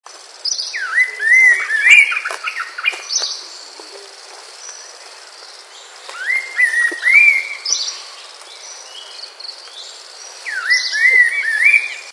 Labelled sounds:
Abbott's Babbler (Malacocincla abbotti)
- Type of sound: song
- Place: Ban Krang, Kaengkrachan NP, Thailand
- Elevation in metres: 320
- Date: 2017-11-03 07:00